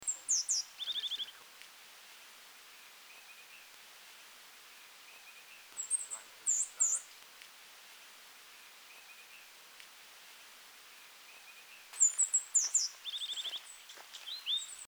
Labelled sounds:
Striated Grasswren (Amytornis striatus)
- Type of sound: song
- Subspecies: striatus
- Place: Victoria; Hatta-Kulkyne National Park, N, Australia
- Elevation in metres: 50
- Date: 2015-10-20 11:14